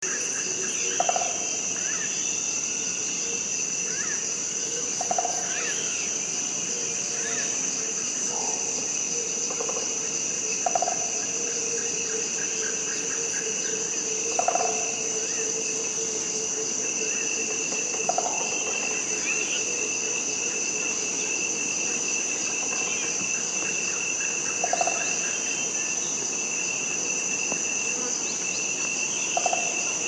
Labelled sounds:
Fire-bellied Woodpecker (Chloropicus pyrrhogaster)
- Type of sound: drumming
- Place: Kakum National Park, Ghana
- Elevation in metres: 170
- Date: 2013-02-22